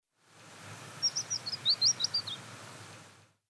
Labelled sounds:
Willow Warbler (Phylloscopus trochilus)
- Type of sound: song
- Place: Hoburgen, Gotland, Sweden
- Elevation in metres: 0
- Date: 2011-08-25 07:00